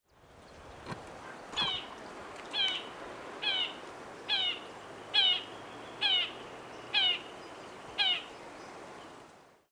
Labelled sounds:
Red-fronted Barbet (Tricholaema diademata)
- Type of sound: call
- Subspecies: massaica
- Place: Ewaso Kedong, Suswa area, Kenya
- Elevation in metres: 1600
- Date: 2016-11-02 17:00